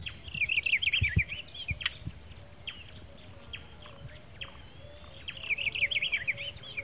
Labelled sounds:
Sombre Greenbul (Andropadus importunus)
- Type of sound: song
- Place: Usambara foothills, Mtae, Tanzania
- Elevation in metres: 700
- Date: 2011-12-01 07:00
- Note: Thanks to David Moyer for great help with the ID